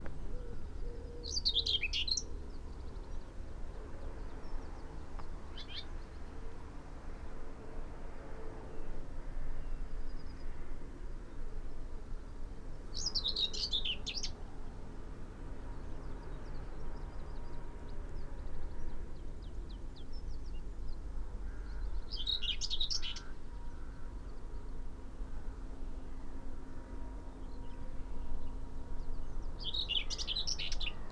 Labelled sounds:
Common Whitethroat (Curruca communis)
- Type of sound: call, song
- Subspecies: communis
- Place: Ryedale District, (near Helperthorpe), North Yorkshire, England, United Kingdom
- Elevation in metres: 90
- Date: 2019-07-26 05:31